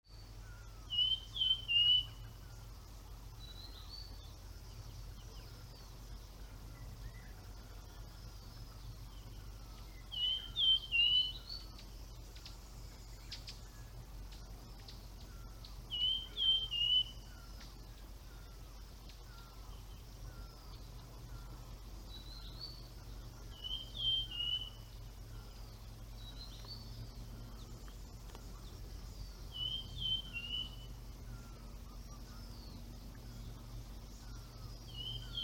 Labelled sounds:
Rusty-fronted Barwing (Actinodura egertoni)
- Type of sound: call
- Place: Loleygaon, West Bengal, India
- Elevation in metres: 1700
- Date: 2018-04-15 07:27